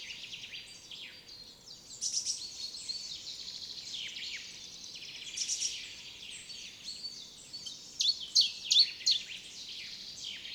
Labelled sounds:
Common Chiffchaff (Phylloscopus collybita)
- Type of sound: song